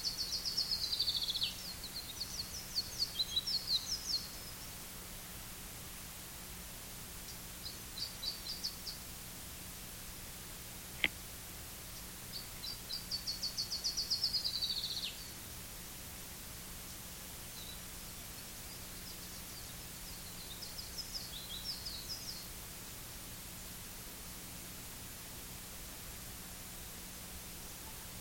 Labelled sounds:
Black-crested Warbler (Myiothlypis nigrocristata)
- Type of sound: song